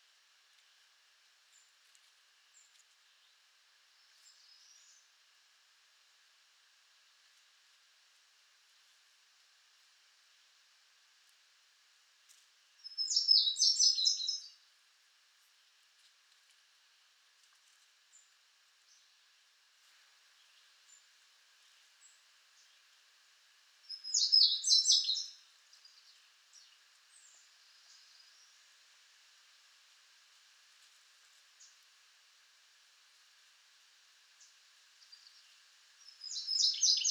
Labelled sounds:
Indigo Bunting (Passerina cyanea)
- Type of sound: song